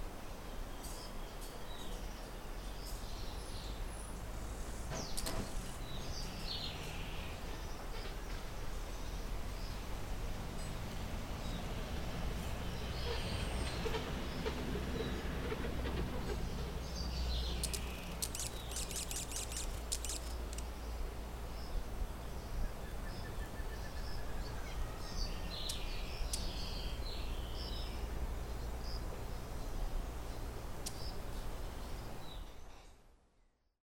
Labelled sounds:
Blue-tailed Emerald (Chlorostilbon mellisugus)